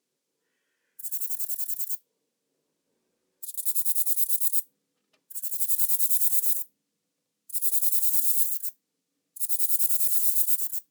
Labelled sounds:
Catalan Saddle Bush-cricket (Sorapagus catalaunicus)
- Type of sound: calling song, rivalry song
- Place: Arrondissement de Prades (near Osséja), Pyrénées-Orientales, Occitanie, France
- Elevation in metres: 1400
- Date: 2023-07-20 09:00